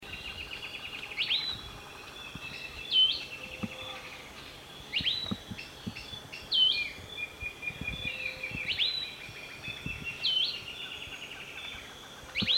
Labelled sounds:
Amazonian Scrub Flycatcher (Sublegatus obscurior)
- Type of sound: song
- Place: Parauapebas, State of Pará, Brazil
- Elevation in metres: 200
- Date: 2019-09-30 07:00